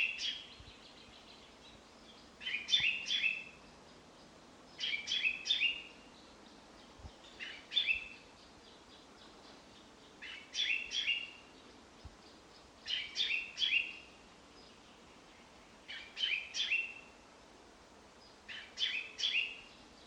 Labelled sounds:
Common Chaffinch (Fringilla coelebs)
- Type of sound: song